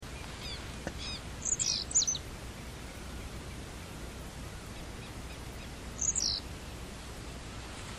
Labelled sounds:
Hellmayr's Pipit (Anthus hellmayri)
- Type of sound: song
- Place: Banhado do Maçarico region, Rio Grande, Rio Grande do Sul, Brazil
- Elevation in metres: 2
- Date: 2011-07-27 9:00
- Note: Perched in fence; in grassland in grassland-wetland mosaic